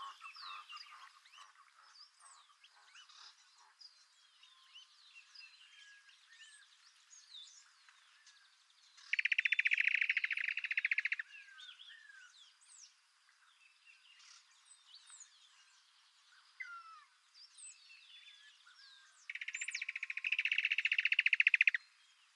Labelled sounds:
Elegant Crescentchest (Melanopareia elegans)
- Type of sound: song